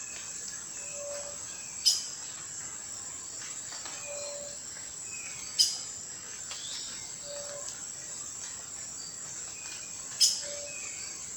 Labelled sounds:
Blue-black Grosbeak (Cyanoloxia cyanoides)
- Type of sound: call